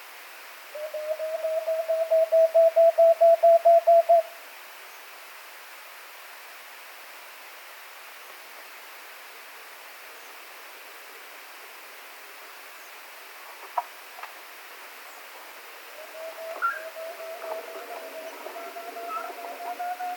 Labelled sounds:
Boreal Owl (Aegolius funereus)